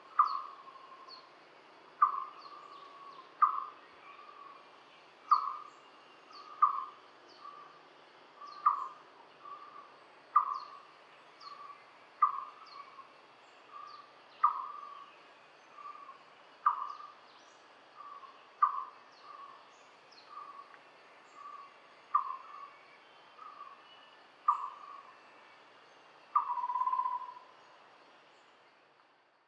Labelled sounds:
Blue-throated Barbet (Psilopogon asiaticus)
- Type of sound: song